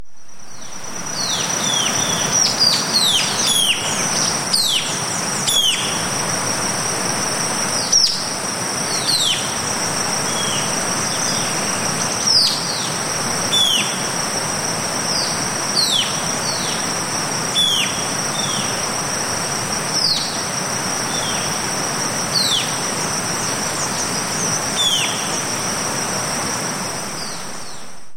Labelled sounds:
White-capped Tanager (Sericossypha albocristata)
- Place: San Francisco de Borja (Virgilio Davila), Quijos, Napo, Ecuador
- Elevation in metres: 1600
- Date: 2020-08-14 13:00
- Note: 5 individuals land on an isolated fig tree. The flock came from the forest